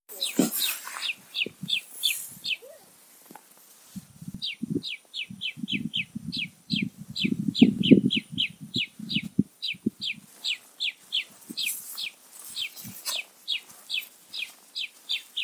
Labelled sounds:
Striated Babbler (Argya earlei)
- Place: Purani Motapung No-5, Tinsukia, Assam, India
- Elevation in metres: 120
- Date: 2020-01-14 07:00